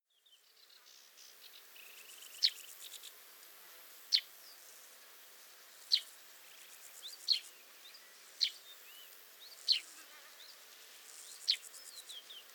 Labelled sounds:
Eurasian Tree Sparrow (Passer montanus)
- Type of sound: call
- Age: adult
- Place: Karcag, Karcag District, Jász-Nagykun-Szolnok, Hungary
- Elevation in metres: 80
- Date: 2021-07-06 10:03